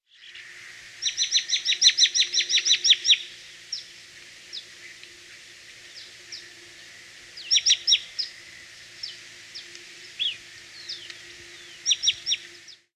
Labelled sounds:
Chiguanco Thrush (Turdus chiguanco)
- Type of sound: call
- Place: Huacarpay lake, Cuzco, Peru
- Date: 2009-07-18 08:30
- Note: ID certainty 100%. (Archiv. tape 541 side A track 17 seq. B)